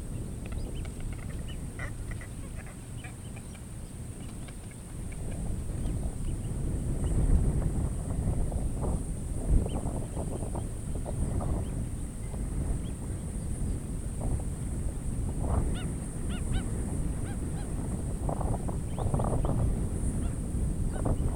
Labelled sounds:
Little Black Cormorant (Phalacrocorax sulcirostris)
- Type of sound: call